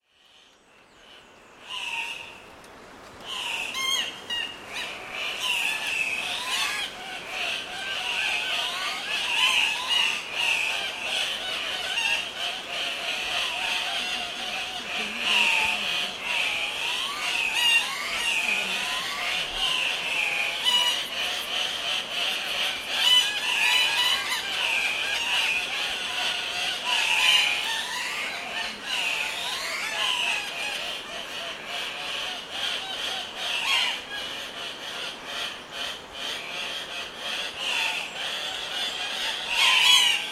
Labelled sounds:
Andean Cock-of-the-rock (Rupicola peruvianus)
- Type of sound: call
- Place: Paz de las Aves, Pichincha, Ecuador
- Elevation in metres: 1800
- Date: 2016-07-20 06:30
- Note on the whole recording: Dawn lek; at least 12 birds present